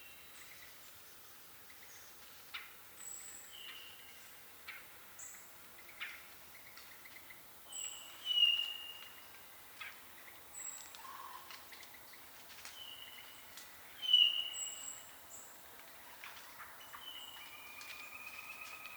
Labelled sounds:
Hermit Thrush (Catharus guttatus)
- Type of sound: call